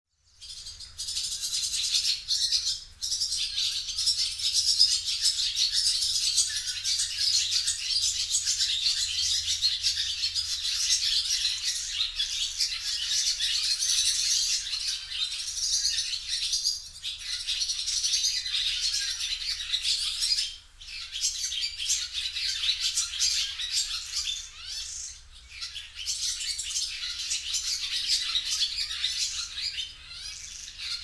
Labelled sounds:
Barn Swallow (Hirundo rustica)
- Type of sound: call, song
- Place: Tommy Thompson Park Floating Bridge (near Toronto), Toronto Division, Ontario, Canada
- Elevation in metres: 80
- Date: 2018-06-18 13:00